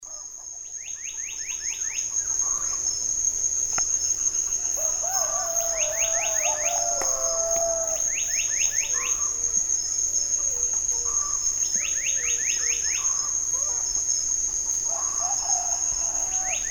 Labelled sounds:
Pale-blue Monarch (Hypothymis puella)
- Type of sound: song
- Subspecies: blasii
- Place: Kokolomboi village, Peleng, Indonesia
- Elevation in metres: 600
- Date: 2011-06-28 05:30
- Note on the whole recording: Recorded in the village from one of the houses. sometimes treated as a separate species - Pale-blue Monarch H.puella